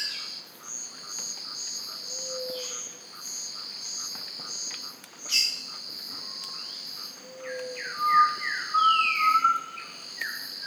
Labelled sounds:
Undulated Tinamou (Crypturellus undulatus)
- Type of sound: song